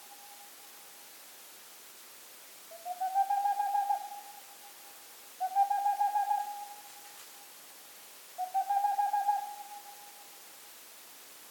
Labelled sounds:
Boreal Owl (Aegolius funereus)
- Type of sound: song